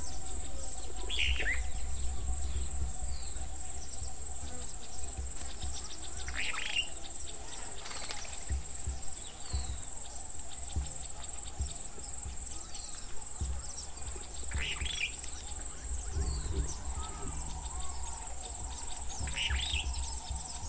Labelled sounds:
Yellow-billed Shrike (Corvinella corvina)
- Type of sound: song
- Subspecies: corvina
- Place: Larabanga, West Gonja, Northern Region, Ghana
- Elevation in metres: 170
- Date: 2001-01-25 09:30
- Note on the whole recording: A noisy bit of about 3.5 seconds was cut out at 16.5 seconds. On the edges of Larabanga, no exact coordinates